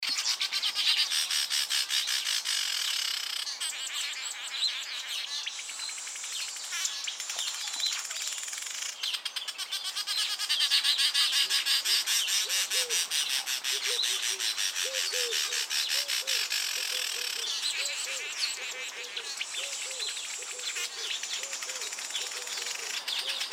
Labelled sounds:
Cape Weaver (Ploceus capensis)
- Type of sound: call, song
- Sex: male
- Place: Khwa-Itu reception, Swartland Local Municipality, West Coast DC, Western Cape, South Africa
- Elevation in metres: 190
- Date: 2019-10-20 11:13
- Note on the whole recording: Song and calls at a colony. Mostly males vocalising